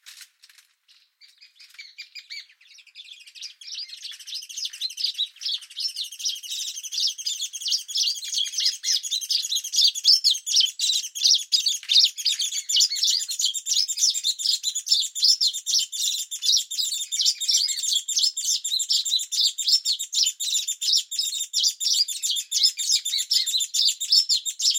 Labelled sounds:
Santa Marta Warbler (Myiothlypis basilica)
- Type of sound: song
- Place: Ciénaga, Magdalena, Colombia
- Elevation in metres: 2600
- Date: 2016-12-17 07:00